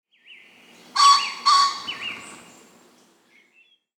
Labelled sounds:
Common Pheasant (Phasianus colchicus)
- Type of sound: song
- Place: Ziarat, Golestan Province, Iran
- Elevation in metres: 1200
- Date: 2022-04-27 13:05